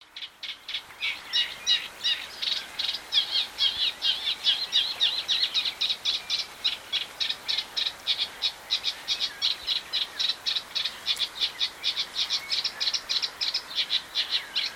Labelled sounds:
Eurasian Reed Warbler (Acrocephalus scirpaceus)
- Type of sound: song
- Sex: male
- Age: adult
- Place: Stara Novalja, otok Pag, Zadar, Croatia
- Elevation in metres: 0
- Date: 2022-06-02 07:00